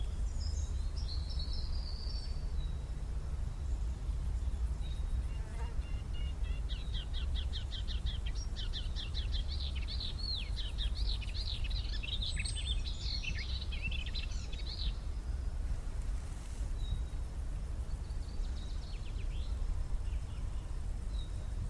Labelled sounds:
Melodious Warbler (Hippolais polyglotta)
- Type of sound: Various songs types